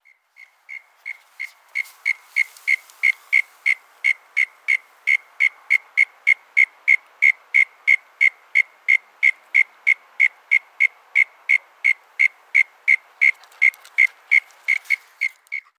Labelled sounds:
Chirping mole cricket (Gryllotalpa pluvialis)
- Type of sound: calling song
- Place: Point Malcolm Reserve, Semaphore Park, City of Charles Sturt, South Australia, Australia
- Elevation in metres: 0
- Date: 2022-08-02 17:30
- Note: High Pass filter 500 hrz Species was not seen but heard clearly. Sound was coming from beneath the lawn. Habitat: public lawn area